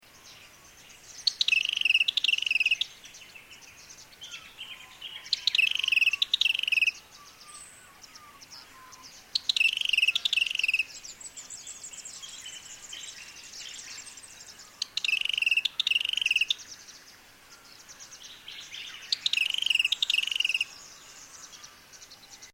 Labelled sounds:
Red-capped Robin (Petroica goodenovii)
- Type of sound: song
- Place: Capertee Valley, NSW, Australia
- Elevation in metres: 377
- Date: 2001-09-01 5:54
- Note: male territorial song phrases at dawn